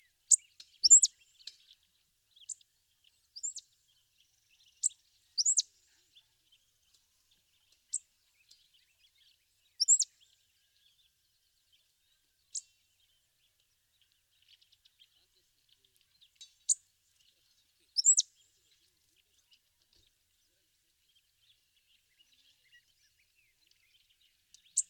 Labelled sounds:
Bridled Sparrow (Peucaea mystacalis)
- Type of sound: call
- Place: San Augustin Etla, camino al bosque, Mexico
- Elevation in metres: 1900
- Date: 2020-03-24 07:30
- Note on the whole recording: Wildtronics mono amplified, Tascam DR05 Audacity normalized -10db y aufilter Perched on top of a branch, calling